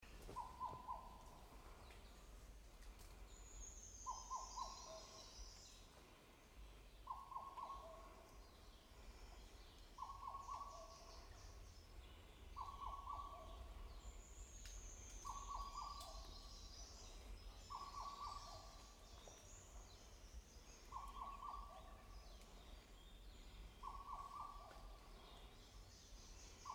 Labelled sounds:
Madagascar Cuckoo (Cuculus rochii)
- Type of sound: call
- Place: Moramanga, Toamasina, Madagascar
- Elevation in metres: 950
- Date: 2018-09-09 09:30